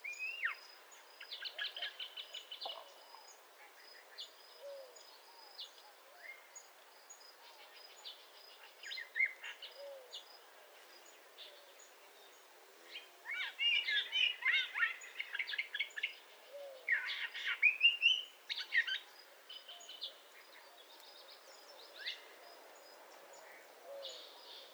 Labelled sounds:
Crissal Thrasher (Toxostoma crissale)
- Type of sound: song